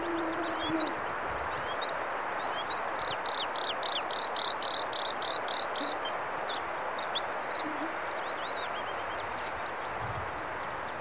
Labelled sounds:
Bluethroat (Luscinia svecica)
- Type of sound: song
- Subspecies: svecica
- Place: Priuralsky District, Yamalo-Nenets Autonomous Okrug, Polar Ural, Russian Federation
- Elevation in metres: 160
- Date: 2015-06-20 08:00